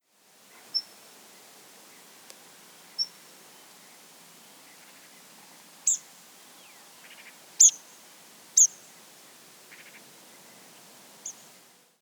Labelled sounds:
Tree Pipit (Anthus trivialis)
- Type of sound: flight call
- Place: Saint-Martin-Laguépie, Tarn, Occitanie, France
- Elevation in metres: 280
- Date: 2018-09-11 07:30